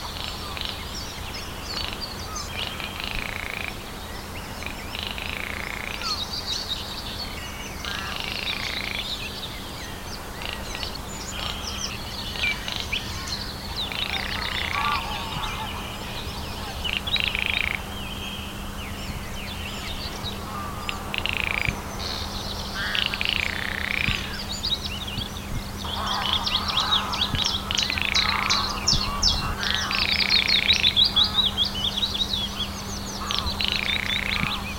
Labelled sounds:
Baillon's Crake (Zapornia pusilla)
- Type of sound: song
- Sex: male
- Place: Bloemendaal, Bloemendaal, Noord-Holland, Netherlands
- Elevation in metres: 0
- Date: 2020-06-16 05:30